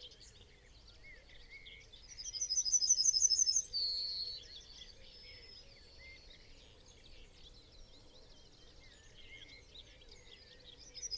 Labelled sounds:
Yellowhammer (Emberiza citrinella)